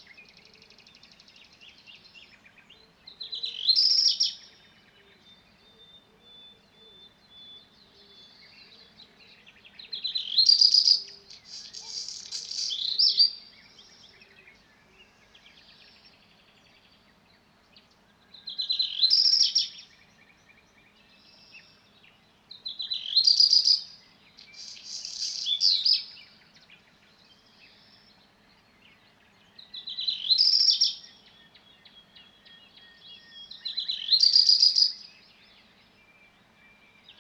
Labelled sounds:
Black Redstart (Phoenicurus ochruros)
- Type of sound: song